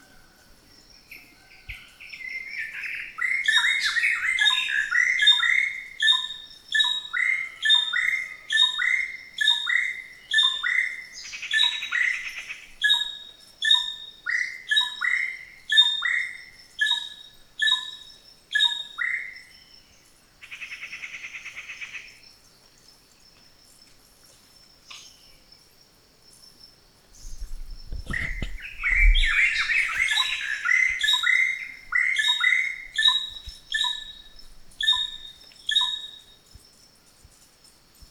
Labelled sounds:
Greater Racket-tailed Drongo (Dicrurus paradiseus)
- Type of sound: call
- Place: Adakkakundu, Malappuram, Kerala, India
- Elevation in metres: 90
- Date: 2019-03-17 06:42